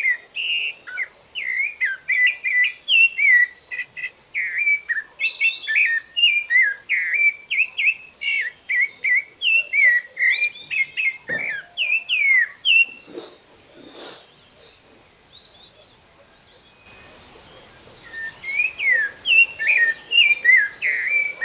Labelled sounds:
Rufous-bellied Thrush (Turdus rufiventris)
- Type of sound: song